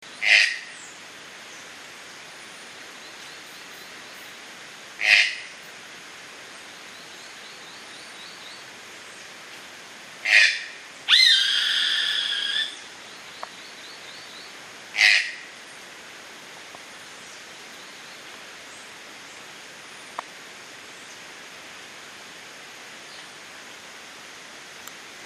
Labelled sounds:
Green-billed Toucan (Ramphastos dicolorus)
- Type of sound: song
- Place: Urussanga, Santa Catarina, Brazil
- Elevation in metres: 60
- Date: 2012-02-03 17:00